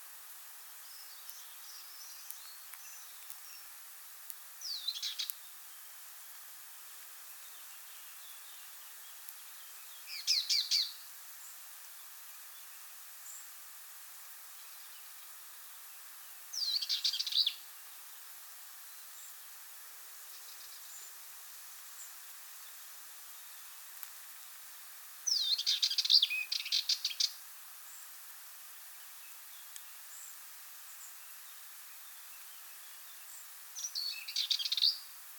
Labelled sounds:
Sardinian Warbler (Curruca melanocephala)